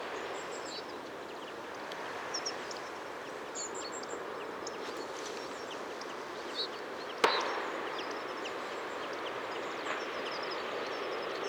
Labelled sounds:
Yellowhammer (Emberiza citrinella)
- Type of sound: flight call
- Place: Lège-Cap-Ferret, Gironde, Nouvelle-Aquitaine, France
- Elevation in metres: 10
- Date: 2019-10-27 08:00